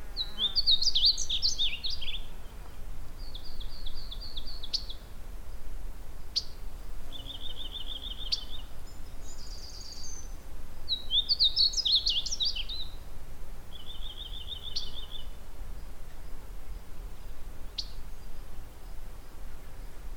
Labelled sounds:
Painted Bunting (Passerina ciris)